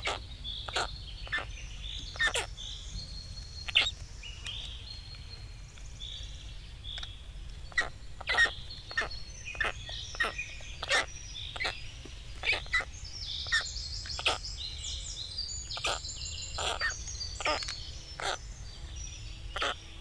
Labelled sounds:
Black Stork (Ciconia nigra)